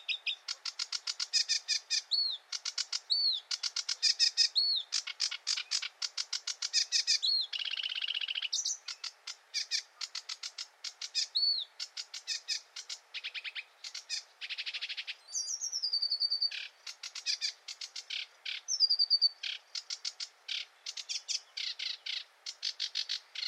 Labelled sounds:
Sedge Warbler (Acrocephalus schoenobaenus)
- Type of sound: song